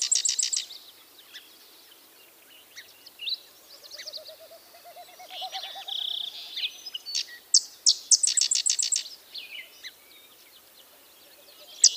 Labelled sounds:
Sedge Wren (Cistothorus stellaris)